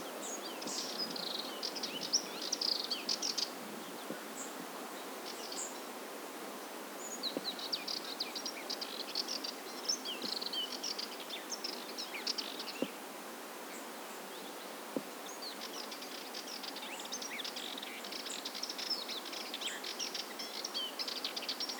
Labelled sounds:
Sardinian Warbler (Curruca melanocephala)
- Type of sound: song
- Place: Conceição de Tavira, Tavira, Faro, Portugal
- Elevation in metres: 90
- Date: 2019-03-02 14:32